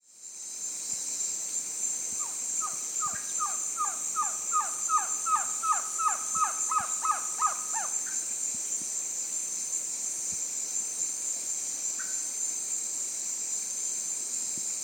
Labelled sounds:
Green-backed Trogon (Trogon viridis)
- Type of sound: song
- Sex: male
- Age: adult
- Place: Rio Preto da Eva, State of Amazonas, Brazil
- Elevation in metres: 120
- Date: 2018-07-08 12:48